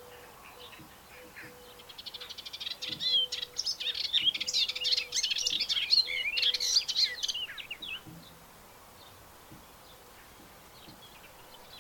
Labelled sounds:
Melodious Warbler (Hippolais polyglotta)
- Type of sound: song